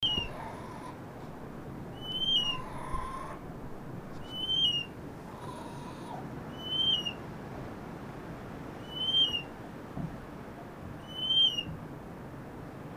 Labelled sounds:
Black-bellied Storm Petrel (Fregetta tropica)
- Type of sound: song
- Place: Cape Shirreff, Antarctica
- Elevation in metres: 0
- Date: 2011-01-08 23:00
- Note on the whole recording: This recording is not modified. This bird was regularly seen and heard calling from bellow one of the Chilean camp buildings in the evenings/nights